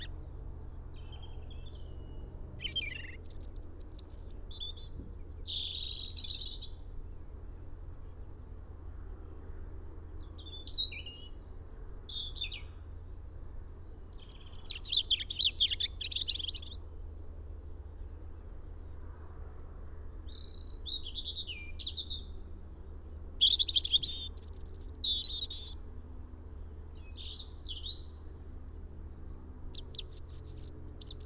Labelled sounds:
European Robin (Erithacus rubecula)
- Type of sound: song
- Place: Ryedale District (near West Lutton), North Yorkshire, England, United Kingdom
- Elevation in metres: 100
- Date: 2017-02-14 08:58
- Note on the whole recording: Robin song and calls... not filtered ... parabolic ... background noise ... and the County Council road mending in the distance ... two birds in close proximity